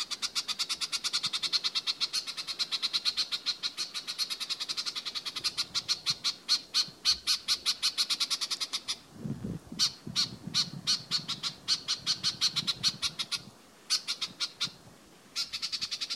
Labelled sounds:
Yemen Warbler (Curruca buryi)
- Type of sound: alarm call
- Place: Abha, Aseer Province, Saudi Arabia
- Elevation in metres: 2700
- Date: 2020-01-11 07:30